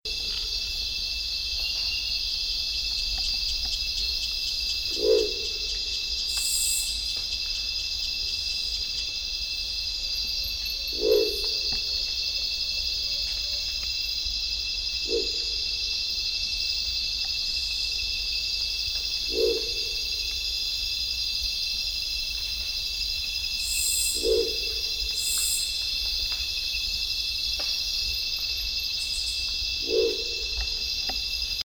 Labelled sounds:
Crested Owl (Lophostrix cristata)
- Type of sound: call
- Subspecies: cristata
- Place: Federico Roman, Pando Department, Bolivia
- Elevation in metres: 160
- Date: 2016-07-30 20:30